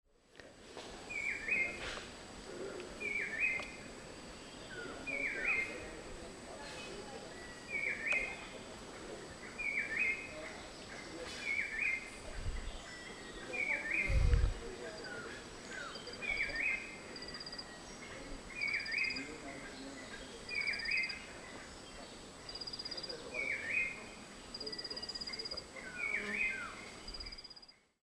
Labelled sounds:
White-breasted Wood Wren (Henicorhina leucosticta)
- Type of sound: song
- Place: Montaña La Estrechura o Crudeza, Guata, Olancho, Honduras
- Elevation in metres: 1400
- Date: 2013-05-04 06:00